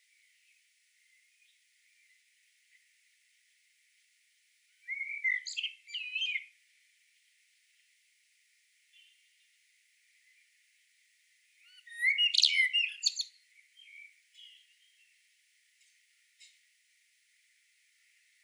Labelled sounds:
Common Blackbird (Turdus merula)
- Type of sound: song